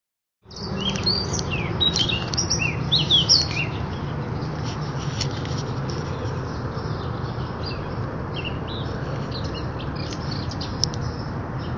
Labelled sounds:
Eurasian Blackcap (Sylvia atricapilla)
- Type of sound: song
- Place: Alavi Public Park (near Qom), Qom Province, Iran
- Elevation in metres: 1000
- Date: 2020-06-14 10:30